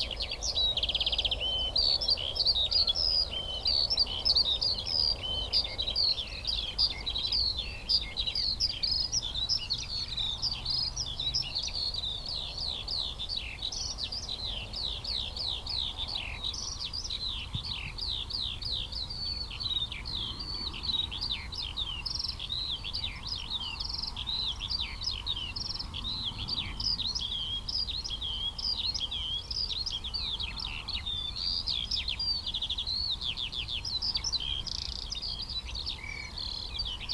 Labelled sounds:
Eurasian Skylark (Alauda arvensis)
- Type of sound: song